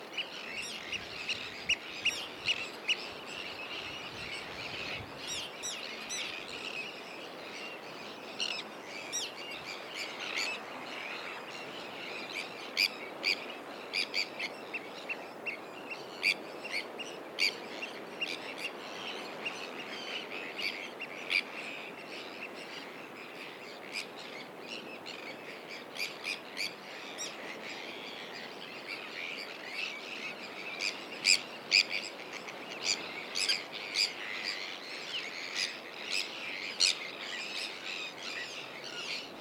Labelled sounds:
Sandwich Tern (Thalasseus sandvicensis)
- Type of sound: call
- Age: adult
- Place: Arrondissement de Quimper (near Fouesnant), Finistere, Brittany, France
- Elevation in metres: 0
- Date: 2022-06-11 23:21